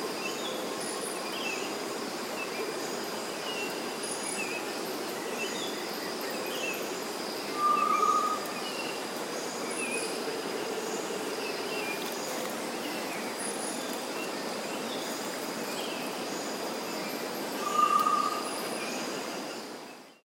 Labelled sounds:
Grey Tinamou (Tinamus tao)
- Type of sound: song